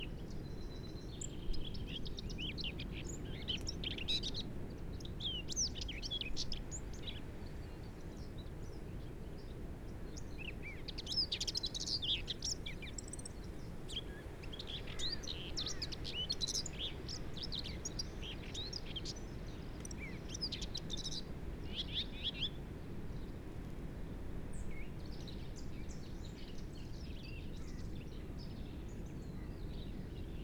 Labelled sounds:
Common Whitethroat (Curruca communis)
- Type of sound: song
- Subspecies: communis
- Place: Ryedale District (near Helperthorpe), North Yorkshire, England, United Kingdom
- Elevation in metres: 80
- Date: 2021-05-09 06:43